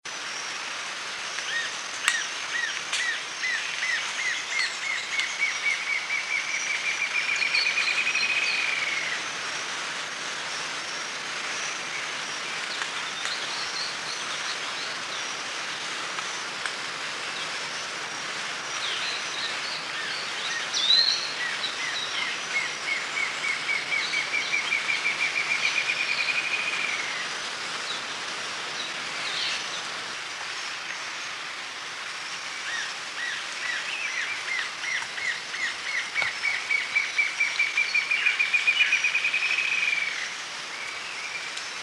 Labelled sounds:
Green-tailed Jacamar (Galbula galbula)
- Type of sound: song
- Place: Igarapé São José, Parque Nacional da Amazônia, Itaituba, Pará, Brazil
- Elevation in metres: 45
- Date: 2012-08-05 7:45
- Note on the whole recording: DCB 661-3